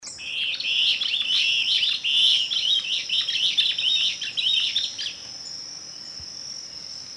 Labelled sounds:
Yellow-bellied Elaenia (Elaenia flavogaster)
- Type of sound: birds
- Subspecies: flavogaster
- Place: Magdalena: San Lorenzo ridge, Sierra Nevada de Santa Marta 1200 call, calls of, Colombia
- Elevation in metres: 2
- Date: 2007-02-25 06:20